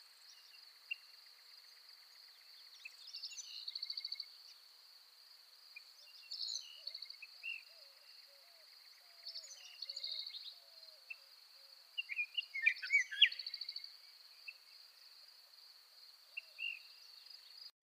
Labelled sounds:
Scott's Oriole (Icterus parisorum)
- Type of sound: song